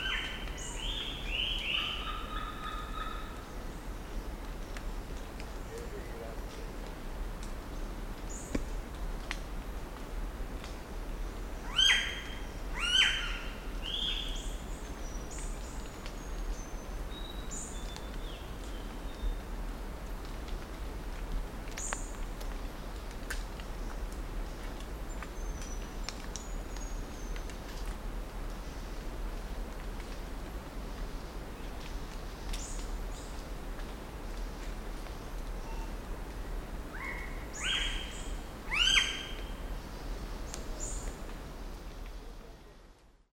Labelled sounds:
Princess Stephanie's Astrapia (Astrapia stephaniae)
- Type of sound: call